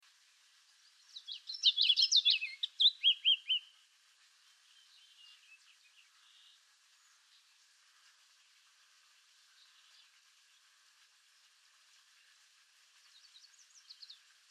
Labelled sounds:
Common Yellowthroat (Geothlypis trichas)
- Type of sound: song
- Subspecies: chryseola
- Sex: male
- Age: adult
- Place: San Bernardino National Wildlife Refuge, Cochise County, Arizona, United States
- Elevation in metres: 1100
- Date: 2020-05-31 12:12
- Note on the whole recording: singing from 7 m up on the lowest branch of a cottonwood above its breeding habitat